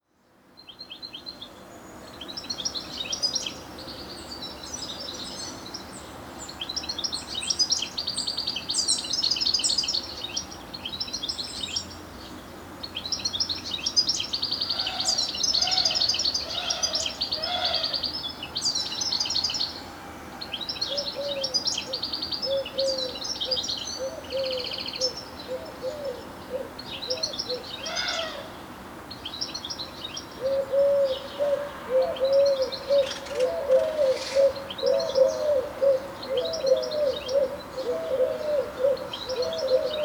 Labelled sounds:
European Goldfinch (Carduelis carduelis)
- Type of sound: call, song
- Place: Santa Maria, Mato Santo Espírito(near Tavira), Tavira, Faro, Portugal
- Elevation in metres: 30
- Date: 2020-04-09 07:51